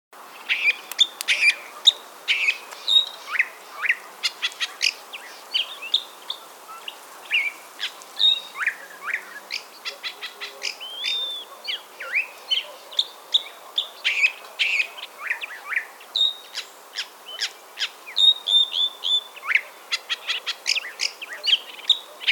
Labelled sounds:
Ocellated Thrasher (Toxostoma ocellatum)
- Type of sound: song
- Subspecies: villai
- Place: Mexico Monte Alban, Oaxaca, Mexico
- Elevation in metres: 1890
- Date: 2009-03-22 07:58